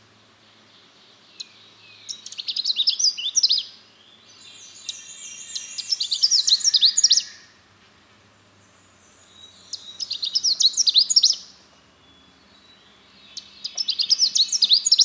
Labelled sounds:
Canada Warbler (Cardellina canadensis)
- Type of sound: song